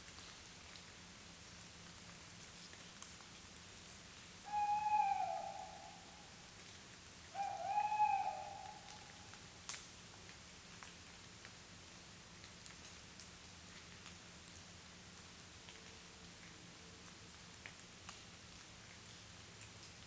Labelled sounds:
Tawny Owl (Strix aluco)